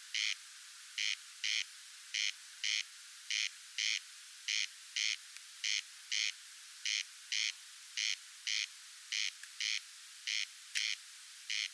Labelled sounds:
Corn Crake (Crex crex)
- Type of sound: song